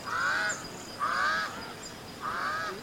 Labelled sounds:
Pied Crow (Corvus albus)
- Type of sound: flight call
- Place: Kataba1 (near Abéné), Bignona, Ziguinchor Region, Senegal
- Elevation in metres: 10
- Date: 2023-12-13 07:30